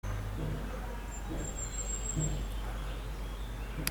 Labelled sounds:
Common Firecrest (Regulus ignicapilla)
- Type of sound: call
- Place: Cagli (near Furlo), Provincia di Pesaro e Urbino, Marche, Italy
- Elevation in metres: 500
- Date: 2017-06-17 14:30
- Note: In the forest. I think can be a Regulus regulus